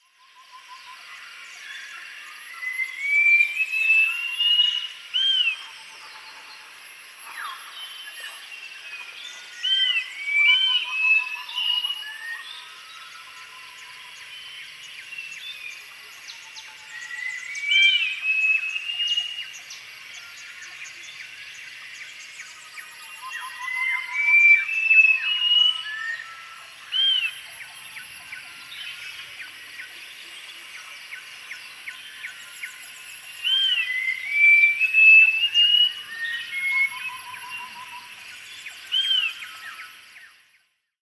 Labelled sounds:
Sooty-capped Babbler (Malacopteron affine)
- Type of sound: song
- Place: Jerantut, Pahang, Malaysia
- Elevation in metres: 150
- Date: 2013-11-20 08:00